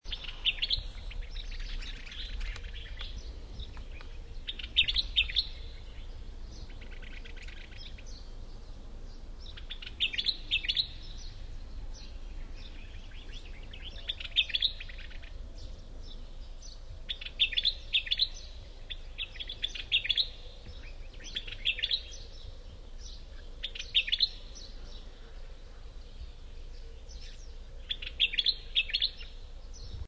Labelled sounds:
Common Bulbul (Pycnonotus barbatus)
- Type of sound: song
- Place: Taghjijt, Province de Guelmim, Guelmim-Oued Noun, Morocco
- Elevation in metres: 550
- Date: 2016-04-23 9:00